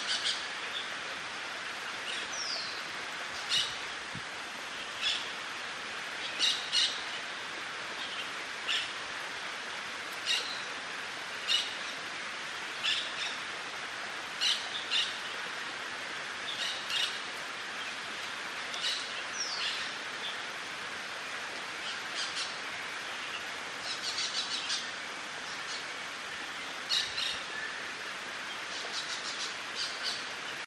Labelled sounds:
Grey-cheeked Parakeet (Brotogeris pyrrhoptera)